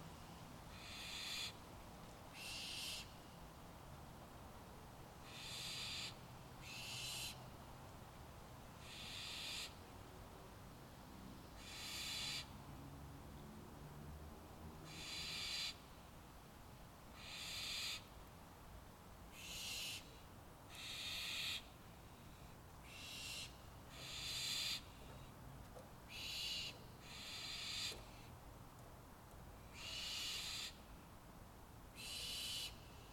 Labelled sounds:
Western Barn Owl (Tyto alba)